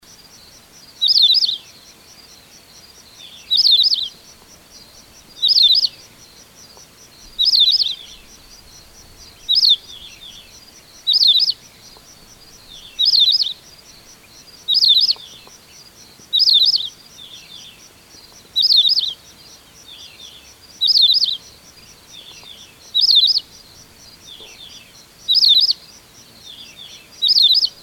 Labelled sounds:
Many-colored Chaco Finch (Saltatricula multicolor)
- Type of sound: song
- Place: La Rioja: RP 25 (3), Argentina
- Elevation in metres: 331
- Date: 2019-11-01 05:48